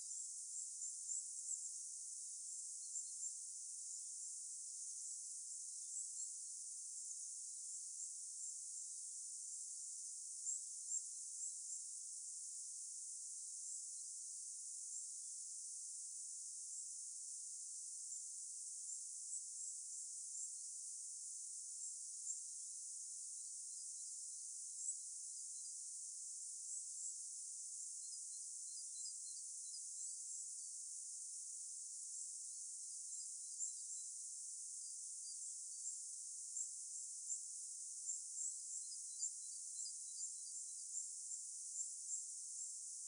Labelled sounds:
Goldcrest (Regulus regulus)
- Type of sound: call